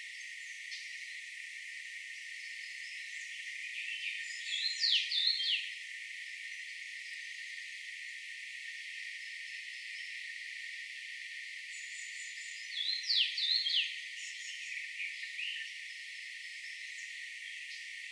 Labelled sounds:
Common Rosefinch (Carpodacus erythrinus)
- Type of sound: song